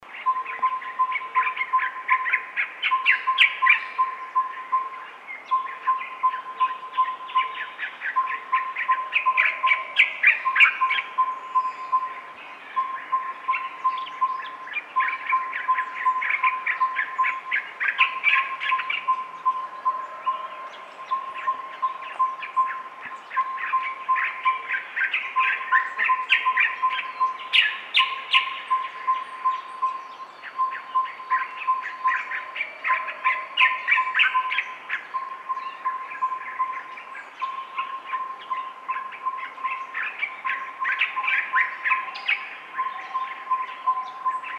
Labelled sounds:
Yellow-rumped Tinkerbird (Pogoniulus bilineatus)
- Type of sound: song
- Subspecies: jacksoni
- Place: Eastern part of road into Kakamega Forest, Kenya
- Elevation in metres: 1600
- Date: 2018-11-21 15:04